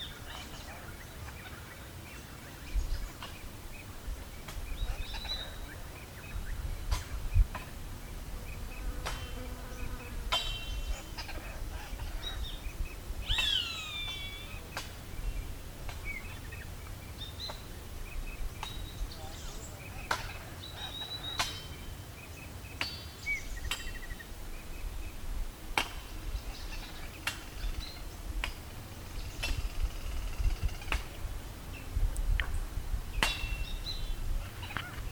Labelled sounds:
White-whiskered Spinetail (Synallaxis candei)
- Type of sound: song
- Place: Coloso, Sucre, Montes de Maria, Colombia
- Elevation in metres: 300
- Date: 2011-08-08 08:00